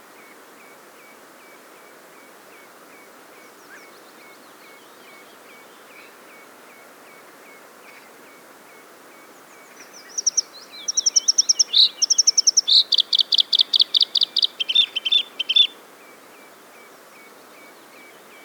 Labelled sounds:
Bluethroat (Luscinia svecica)
- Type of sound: song